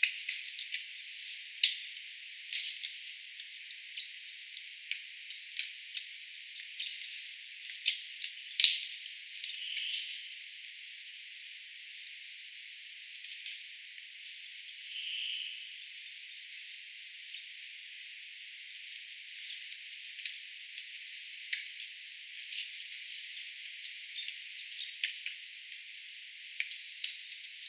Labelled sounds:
Red Crossbill (Loxia curvirostra)
- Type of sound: song